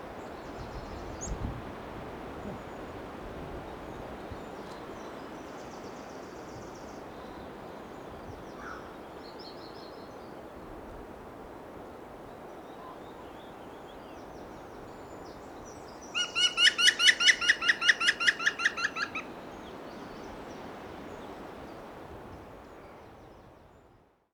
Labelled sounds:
European Green Woodpecker (Picus viridis)
- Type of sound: song